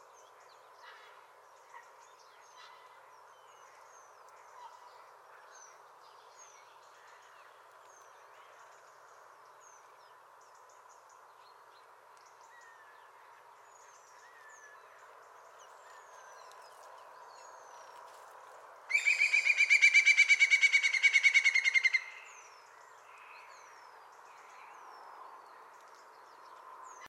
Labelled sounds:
Iberian Green Woodpecker (Picus sharpei)
- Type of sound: call